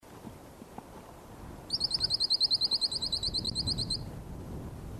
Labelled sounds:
Pleske's Ground Jay (Podoces pleskei)
- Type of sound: song
- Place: Khar Turan National Park (near Biyārjomand), Shahrud, Semnan, Iran
- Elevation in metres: 1100
- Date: 2019-04-28 08:30